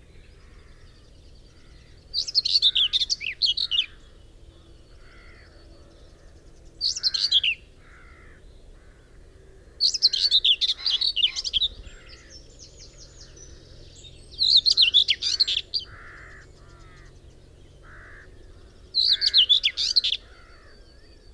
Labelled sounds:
Common Whitethroat (Curruca communis)
- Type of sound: song